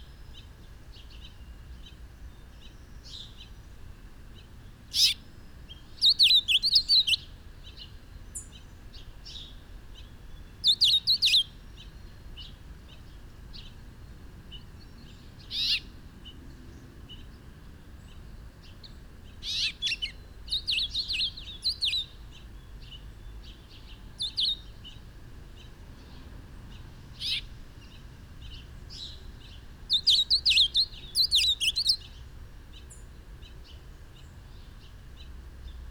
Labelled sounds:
House Finch (Haemorhous mexicanus)